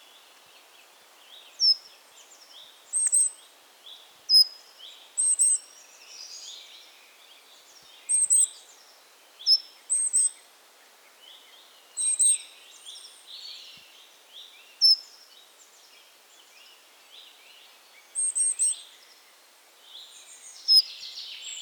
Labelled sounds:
Coal Tit (Periparus ater)
- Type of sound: call